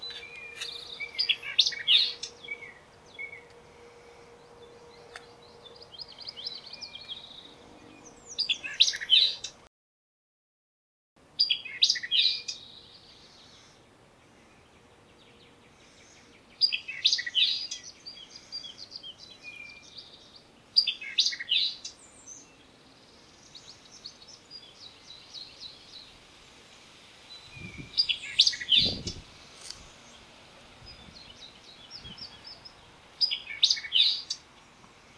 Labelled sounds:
White-eyed Vireo (Vireo griseus)
- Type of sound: song
- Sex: male
- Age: adult
- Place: Miami Township (near North Bend), Hamilton County, Ohio, United States
- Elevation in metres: 160
- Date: 2021-04-30 10:36
- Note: Two segments cut when truck drove by along access road near where bird was singing. Silence placed in segment of about 1 min and 50 s